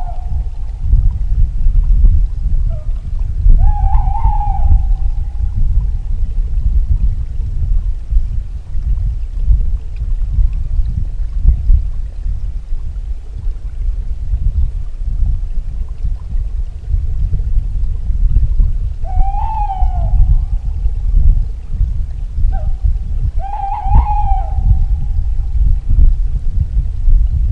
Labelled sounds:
Tawny Owl (Strix aluco)